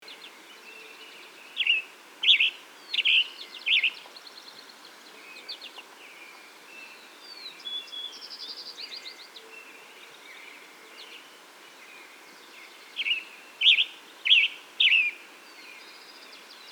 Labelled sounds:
Western Tanager (Piranga ludoviciana)
- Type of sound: song
- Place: Four Mile Draw Rd, Custer State Park, South Dakota, United States
- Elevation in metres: 1400
- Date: 2015-06-26 06:30
- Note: Singing from high in a stand of ponderosa pine in mixed grass prairie